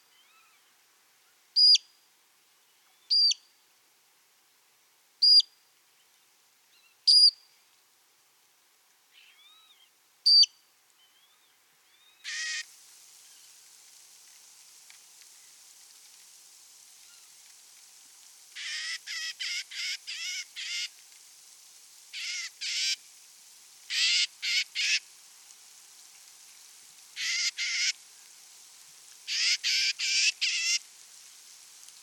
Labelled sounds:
Great Grey Shrike (Lanius excubitor)
- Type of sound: song